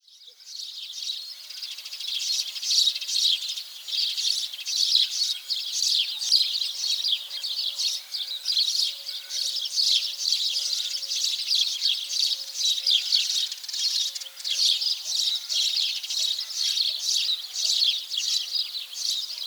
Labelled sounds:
Italian Sparrow (Passer italiae)
- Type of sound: call
- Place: Sant'Eurosia, TE, Italy
- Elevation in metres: 280
- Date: 2017-05-17 19:00
- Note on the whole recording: A flock wandering among roofs of the small town